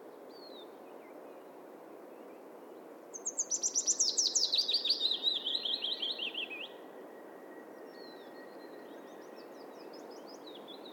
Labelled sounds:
Willow Warbler (Phylloscopus trochilus)
- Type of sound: song